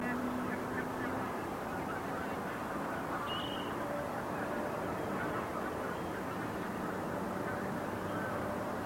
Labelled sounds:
Water Rail (Rallus aquaticus)
- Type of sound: call, nocturnal flight call
- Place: Driel, Overbetuwe, Gelderland, Netherlands
- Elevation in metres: 10
- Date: 2017-03-14 22:30